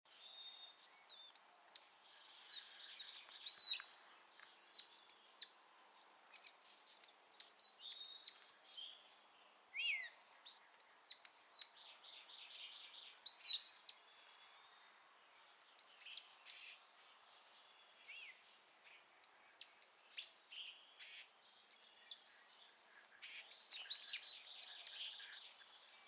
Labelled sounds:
Northern Beardless Tyrannulet (Camptostoma imberbe)
- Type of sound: begging call, call
- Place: Escapule Wash, San Pedro Riparian National Conservation Area, United States
- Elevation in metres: 1200
- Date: 2011-08-20 07:05